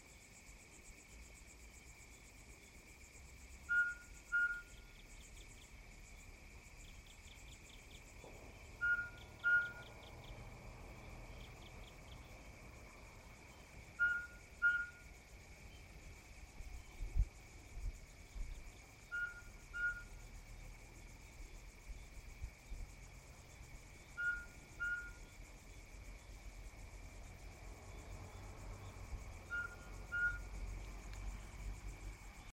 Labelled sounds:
Mountain Scops Owl (Otus spilocephalus)